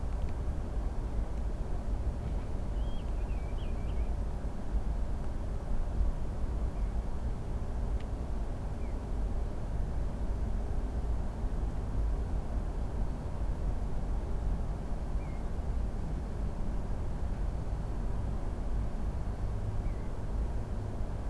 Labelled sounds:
European Golden Plover (Pluvialis apricaria)
- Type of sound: nocturnal flight call
- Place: Arrondissement de Meaux (near Mouroux), Seine-et-Marne, Île-de-France, France
- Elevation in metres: 110
- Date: 2024-01-30 22:41